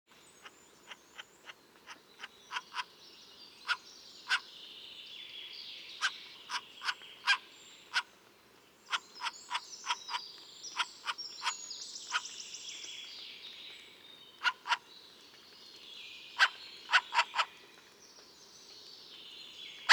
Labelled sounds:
European Green Woodpecker (Picus viridis)
- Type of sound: begging call
- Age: juvenile
- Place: Fröstorp, Tibro, Västergötland, Sweden
- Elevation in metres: 150
- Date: 2014-06-16 00:00